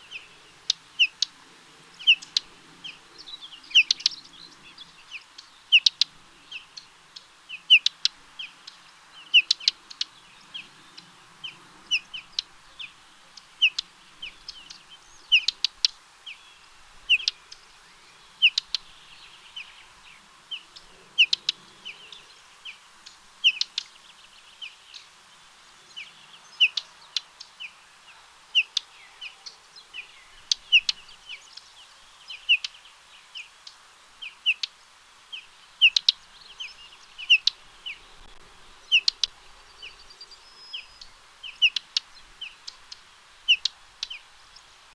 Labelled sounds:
Whinchat (Saxicola rubetra)
- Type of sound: alarm male